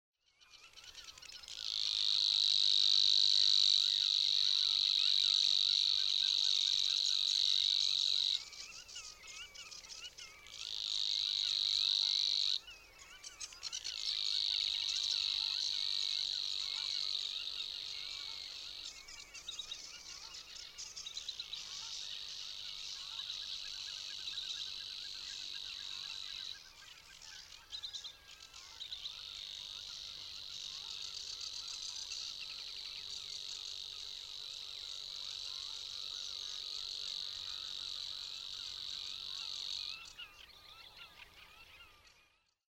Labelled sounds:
Savi's Warbler (Locustella luscinioides)
- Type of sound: song
- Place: Woumen, West-Vlaanderen, Belgium
- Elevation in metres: 0
- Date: 2021-04-17 07:45